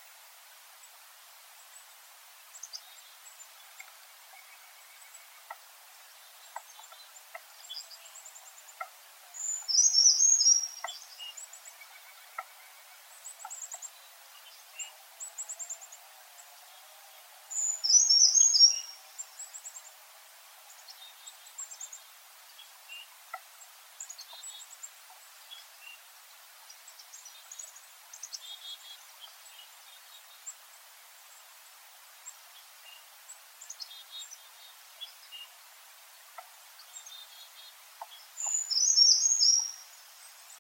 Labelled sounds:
Brown Creeper (Certhia americana)
- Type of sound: song